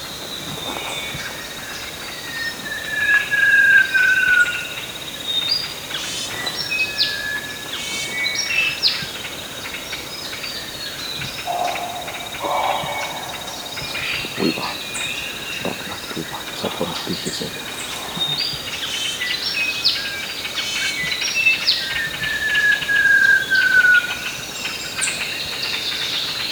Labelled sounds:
Red-tailed Bristlebill (Bleda syndactylus)
- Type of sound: song
- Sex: male
- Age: adult
- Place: Kakamega Forest Reserve, Kenya
- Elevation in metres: 1600
- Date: 2023-06-05 07:00